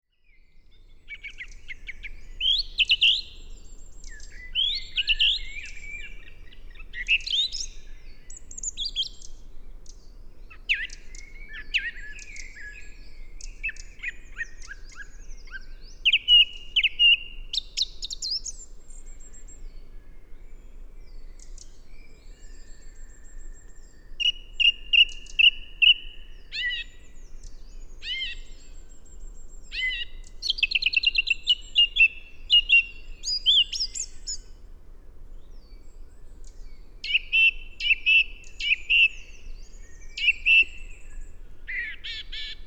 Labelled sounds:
Song Thrush (Turdus philomelos)
- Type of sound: song
- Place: Valdrôme, Drome, Rhone-Alpes, France
- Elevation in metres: 1400
- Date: 2013-04-12 19:30